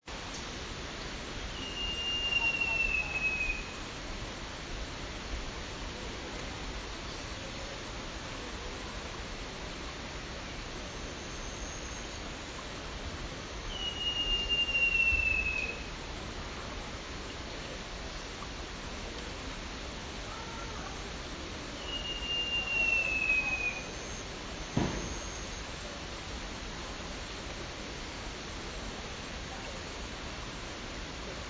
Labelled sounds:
Great Jacamar (Jacamerops aureus)
- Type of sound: song
- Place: Hitoy Cerere Biological Reserve, Valle de la Estrella, Limon, Costa Rica
- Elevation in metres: 280
- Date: 2016-04-09 12:30